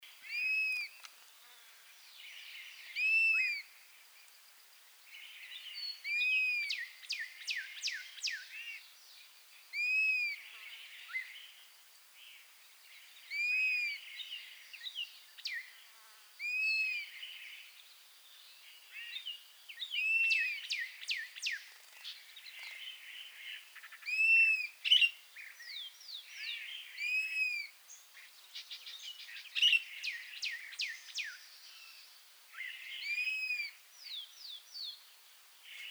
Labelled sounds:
Dusky-capped Flycatcher (Myiarchus tuberculifer)
- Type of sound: call
- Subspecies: olivascens
- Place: Guadalupe Canyon, Peloncillo Mountains, Cochise County, Arizona, United States
- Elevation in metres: 1200
- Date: 2011-08-07 07:45
- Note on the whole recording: family group interaction calls, great variety